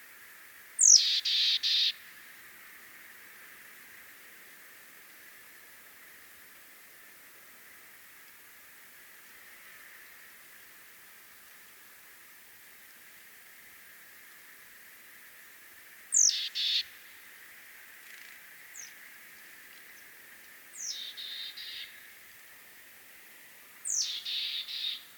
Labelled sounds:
Mexican Chickadee (Poecile sclateri)
- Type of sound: call